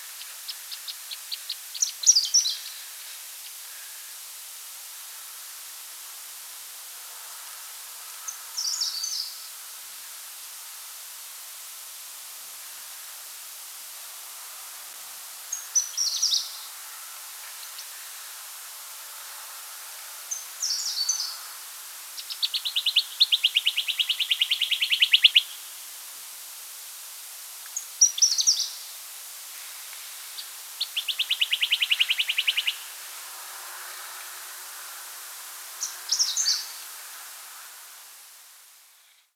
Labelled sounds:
Plain Leaf Warbler (Phylloscopus neglectus)
- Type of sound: song